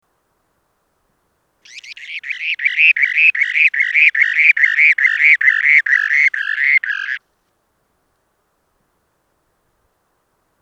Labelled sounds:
Rock Sandpiper (Calidris ptilocnemis)
- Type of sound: song
- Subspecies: tschuktschorum
- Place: Mile 34 Ridge, Teller Highway, Nome Census Area, Alaska, United States
- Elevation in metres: 190
- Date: 2013-06-03 00:10
- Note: song during a short flight display in response to playback from the same bird as in XC139478. During the flight display the bird flew a short distance not far off the ground